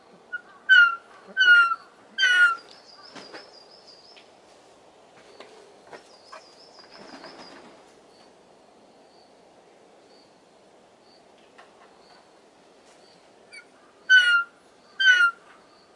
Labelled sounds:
Crested Honey Buzzard (Pernis ptilorhynchus)
- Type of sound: call
- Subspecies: orientalis
- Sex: female
- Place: Morioka Zoological Park ZOOMO, Morioka City, Iwate Prefecture, Japan
- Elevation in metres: 260
- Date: 2021-10-03 07:14